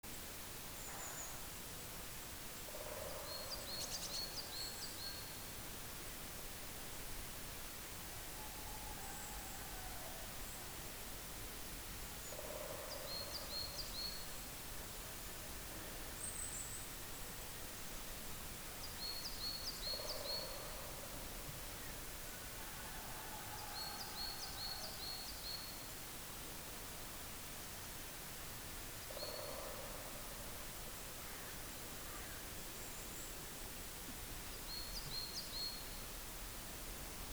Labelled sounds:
Coal Tit (Periparus ater)
- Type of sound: song
- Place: Kilemarskiy rayon, Respublika Mariy El, Russian Federation
- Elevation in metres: 90
- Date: 2016-04-02 06:30